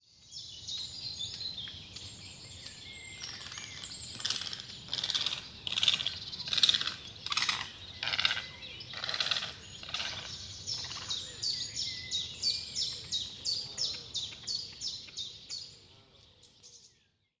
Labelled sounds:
Great Egret (Ardea alba)
- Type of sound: flight call
- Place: Shapwick Heath NNR, Somerset, United Kingdom
- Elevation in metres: 20
- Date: 2019-04-29 06:30
- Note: Bird flew from left to right calling as it went. Recorded on 2 x Primo EM172 mics in a binaural head to an Olympus LS11